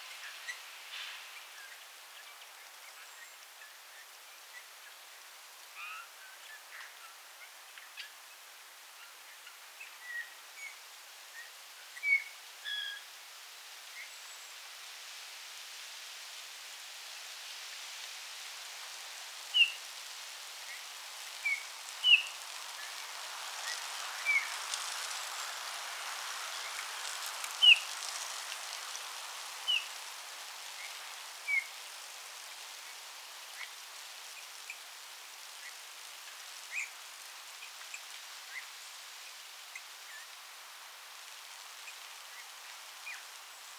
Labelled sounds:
Eurasian Bullfinch (Pyrrhula pyrrhula)
- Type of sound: song